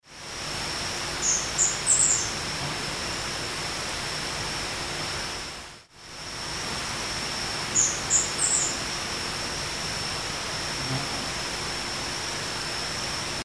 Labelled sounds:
Roraiman Flycatcher (Myiophobus roraimae)
- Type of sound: song
- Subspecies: rufipennis
- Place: Zamora-Chinchipe: above 'Cabañas Yankuam' 2 km S Las Orchideas, Nangaritza Valley, Ecuador
- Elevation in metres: 1600
- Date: 2008-02-11 16:20